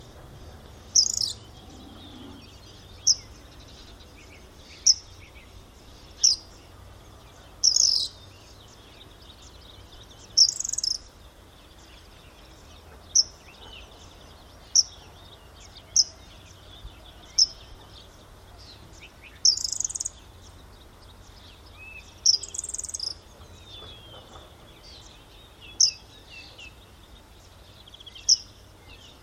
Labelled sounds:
Corn Bunting (Emberiza calandra)
- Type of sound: alarm call, call
- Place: Vila Pouca de Aguiar, Vila Pouca de Aguiar, Vila Real, Portugal
- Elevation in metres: 650
- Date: 2017-06-24 08:00